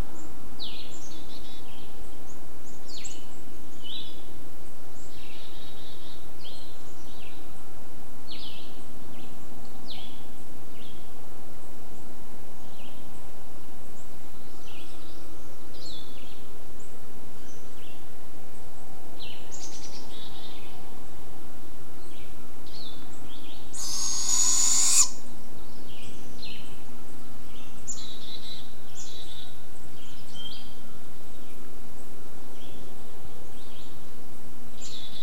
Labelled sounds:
Barred Owl (Strix varia)